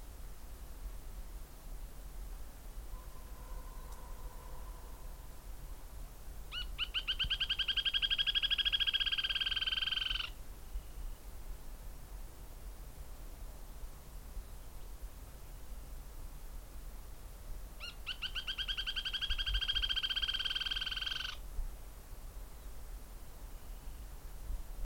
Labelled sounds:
Cinereous-breasted Spinetail (Synallaxis hypospodia)
- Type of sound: song